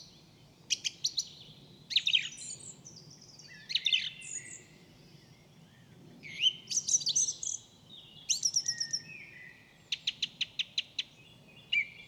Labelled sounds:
Song Thrush (Turdus philomelos)
- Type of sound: song